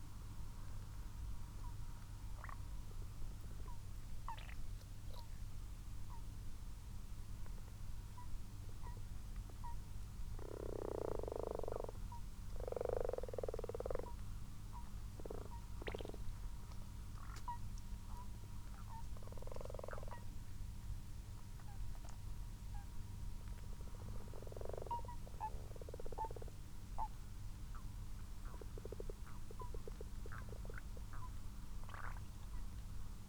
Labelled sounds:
Common Frog (Rana temporaria)
- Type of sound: advertisement call